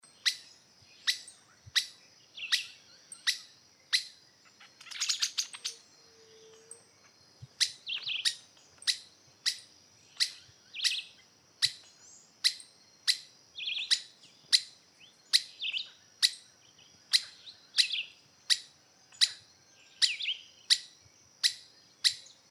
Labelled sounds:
Streaked Flycatcher (Myiodynastes maculatus)
- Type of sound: call
- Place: Rio Preto, Itanhaém, São Paulo, Brazil
- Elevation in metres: 20
- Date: 2016-12-21 07:00